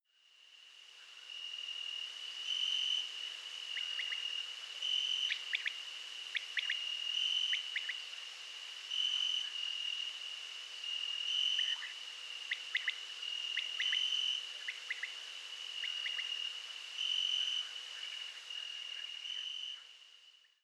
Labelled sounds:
Common Quail (Coturnix coturnix)
- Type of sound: song
- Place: Pusztaeldorado (near Tiszagyenda), Tiszafüred District, Jász-Nagykun-Szolnok, Hungary
- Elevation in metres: 80
- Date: 2021-07-14 01:19